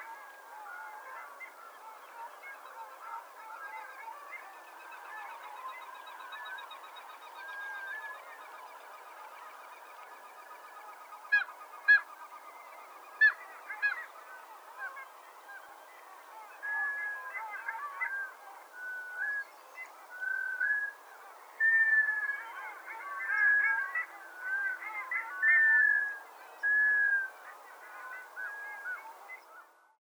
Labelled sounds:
Black Scoter (Melanitta americana)
- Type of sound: call